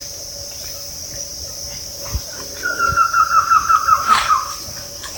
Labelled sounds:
Diard's Trogon (Harpactes diardii)
- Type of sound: song
- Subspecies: diardii
- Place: Poring Hot Springs, Sabah, Borneo, Malaysia
- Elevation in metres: 600
- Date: 2013-09-30 15:30